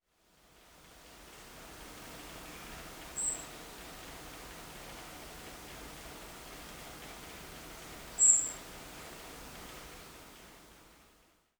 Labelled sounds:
Grey-backed Thrush (Turdus hortulorum)
- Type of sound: nocturnal flight call
- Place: Tianlin Community, Shanghai, China
- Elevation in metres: 10
- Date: 2024-03-25 00:57